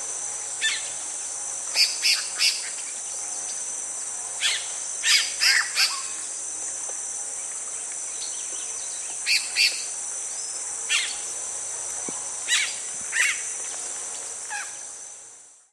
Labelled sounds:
Yellow-rumped Cacique (Cacicus cela)
- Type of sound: song